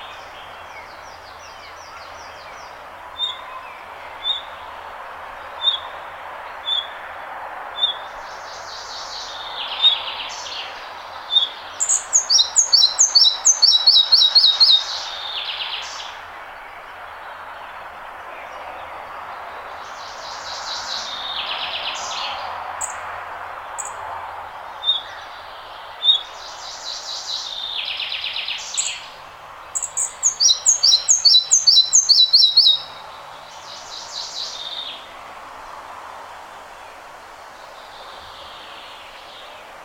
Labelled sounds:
Red-breasted Flycatcher (Ficedula parva)